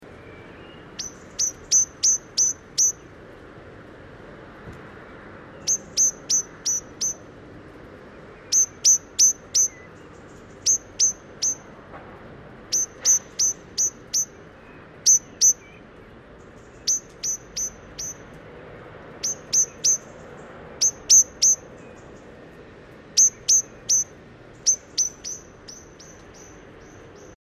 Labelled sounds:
Common Blackbird (Turdus merula)
- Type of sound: alarm call
- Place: Bracelli 5/SALITA dell'Aquila (near Genova), Città Metropolitana di Genova, Liguria, Italy
- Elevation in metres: 110
- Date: 2024-02-27 18:30